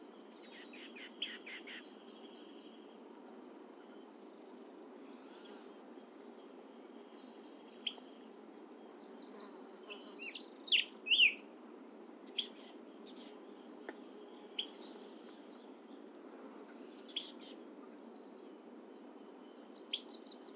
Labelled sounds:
Black-headed Grosbeak (Pheucticus melanocephalus)